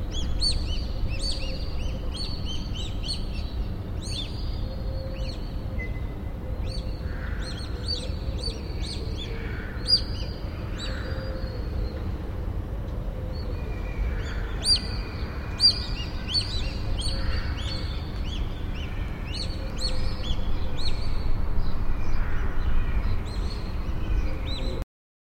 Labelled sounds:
Alpine Swift (Tachymarptis melba)
- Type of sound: flight call